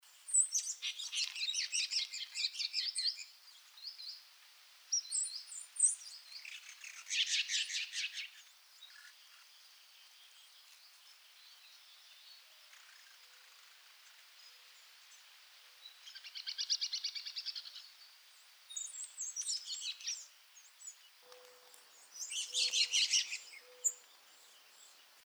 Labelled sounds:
Abert's Towhee (Melozone aberti)
- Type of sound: call
- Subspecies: aberti
- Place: San Simon Cienega, Cochise County, Arizona, United States
- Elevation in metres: 1100
- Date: 2009-08-08 08:00
- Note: [previously used subspecies 'vorhiesi' used by Phillips et al. not used by IOC now]